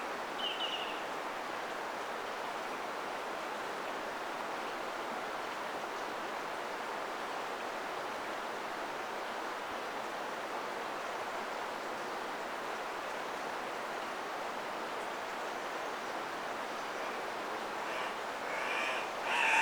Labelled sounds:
Andean Cock-of-the-rock (Rupicola peruvianus)
- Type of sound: song